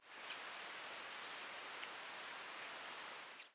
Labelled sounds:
Goldcrest (Regulus regulus)
- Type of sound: call
- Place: Sääre, Saaremaa Parish, Saare maakond, Estonia
- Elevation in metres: 0
- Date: 2021-10-14 07:30